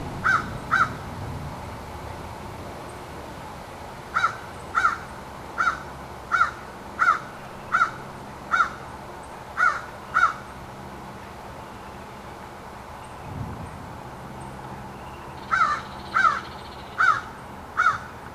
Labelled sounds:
American Crow (Corvus brachyrhynchos)
- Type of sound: call
- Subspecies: brachyrhynchos
- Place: Yard, Croton, New York, United States
- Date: 2012-07-13 16:00
- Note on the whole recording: Natural vocalizations, outside my window, calls just before a thunderstorm; soft thunder rumbles can be heard